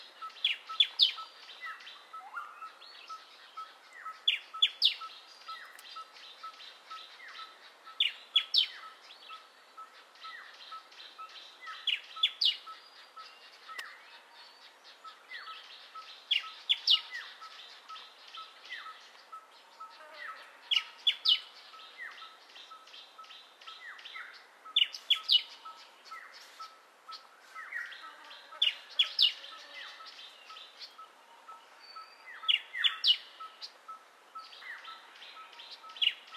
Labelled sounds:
Grey Sunbird (Cyanomitra veroxii)
- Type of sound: call
- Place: Port Alfred, Western District, Eastern Cape, South Africa
- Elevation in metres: 60
- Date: 2018-09-27 09:30
- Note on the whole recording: Bird heard calling the 'you're dirty' call from trees against a hillside and stream in early spring